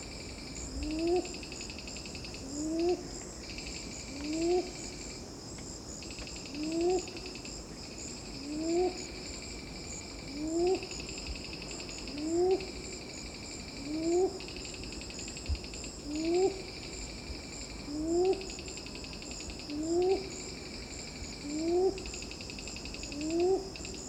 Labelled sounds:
Red-billed Ground Cuckoo (Neomorphus pucheranii)
- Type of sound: song